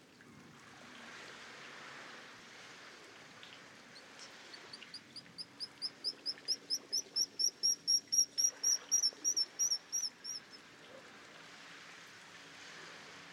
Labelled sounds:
Black Guillemot (Cepphus grylle)